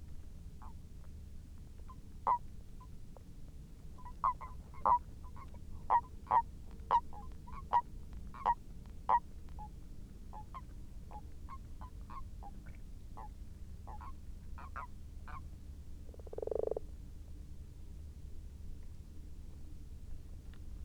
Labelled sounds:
Common Toad (Bufo bufo)
- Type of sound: advertisement call